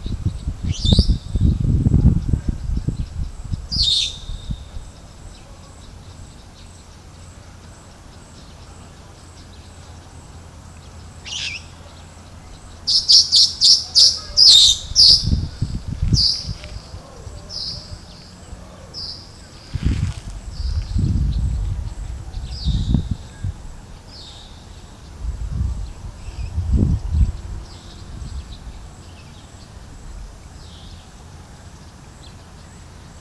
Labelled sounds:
Senegal Parrot (Poicephalus senegalus)